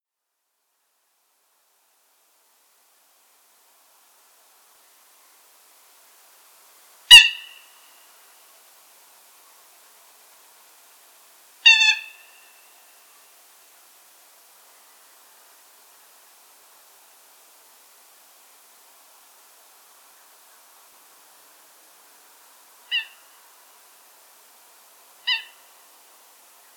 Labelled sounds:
Eurasian Coot (Fulica atra)
- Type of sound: flight call
- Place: Arnhem, Arnhem, Gelderland, Netherlands
- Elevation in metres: 10
- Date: 2018-03-07 02:47